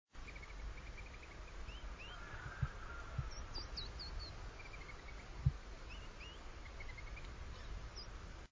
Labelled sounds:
Tropical Gnatcatcher (Polioptila plumbea)
- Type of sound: song
- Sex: male
- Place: Fazenda Baixo da Lasca, Francisco Sá, Minas Gerais, Brazil
- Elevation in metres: 650
- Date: 2001-07-13 10:00
- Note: Short song of a male gnatcatcher foraging in low shrubs